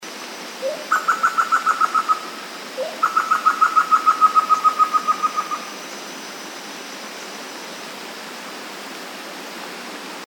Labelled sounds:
Black Laughingthrush (Melanocichla lugubris)
- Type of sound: call
- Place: The Gap, Selangor, Malaysia
- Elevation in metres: 950
- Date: 2008-06-07 14:30